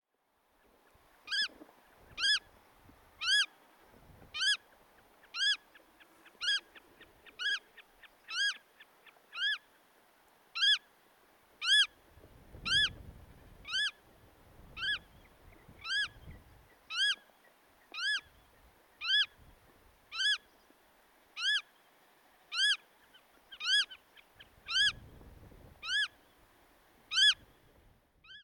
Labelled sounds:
Black-tailed Godwit (Limosa limosa)
- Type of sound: alarm call, call
- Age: adult
- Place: Nesjahverfi, Sveitarfélagið Hornafjörður, Iceland
- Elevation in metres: 20
- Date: 2023-07-16 08:00